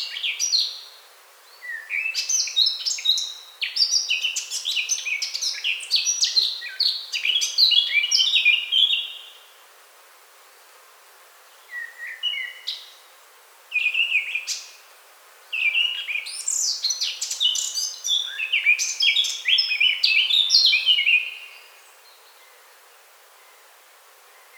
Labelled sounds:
Eurasian Blackcap (Sylvia atricapilla)
- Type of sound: song